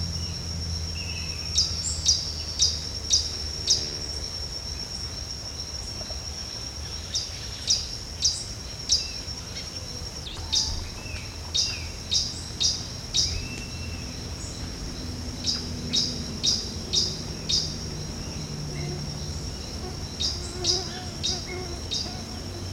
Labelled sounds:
Sparkling Violetear (Colibri coruscans)
- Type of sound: call